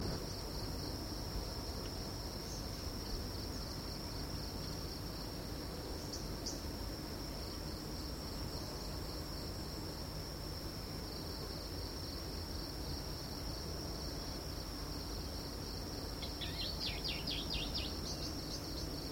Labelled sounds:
Pallas's Grasshopper Warbler (Helopsaltes certhiola)
- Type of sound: song
- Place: AIT, Thailand
- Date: 1996-12-10
- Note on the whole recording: Previously published on AVoCet as AV5222. Certainty: 100%. ID determined by: not specifically indicated; recordist normally sees birds recorded and indicates if any question. GPS: GeoHack. Habitat: of very large reedbed of tall bulrushes